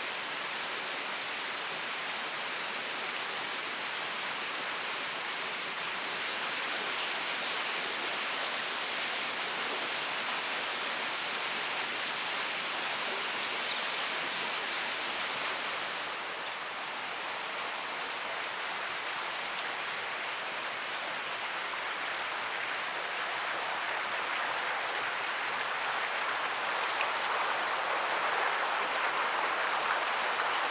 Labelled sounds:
Rufous Sibia (Heterophasia capistrata)
- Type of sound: call